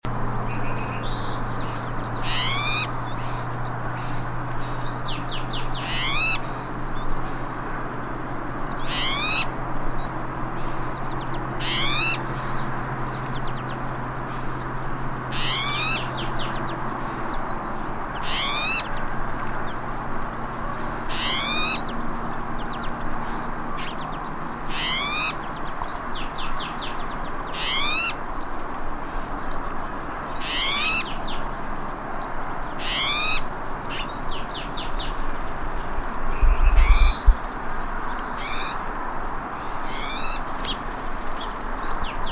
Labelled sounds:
Spotted Towhee (Pipilo maculatus)
- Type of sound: call
- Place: Swan Lake, Victoria, Vancouver Island, BC, Canada
- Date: 2012-08-26 06:45
- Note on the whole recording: adult birds at last Recorded on a Marantz PMD661 recorder using a Sennheiser ME66 microphone